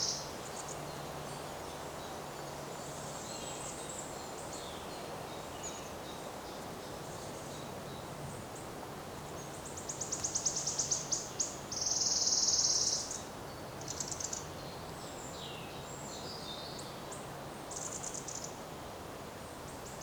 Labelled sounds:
Wood Warbler (Phylloscopus sibilatrix)
- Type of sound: song